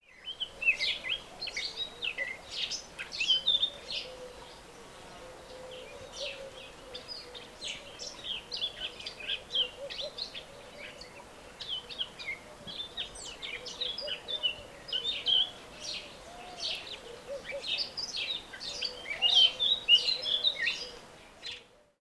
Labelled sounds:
Eurasian Blackcap (Sylvia atricapilla)
- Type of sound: song
- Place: Douz, Kébili, Tunisia
- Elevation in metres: 220
- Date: 2016-02-15 13:15